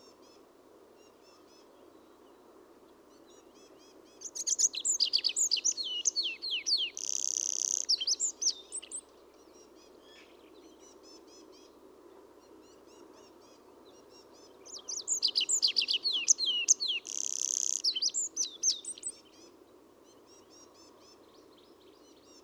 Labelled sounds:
Olive-backed Pipit (Anthus hodgsoni)
- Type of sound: song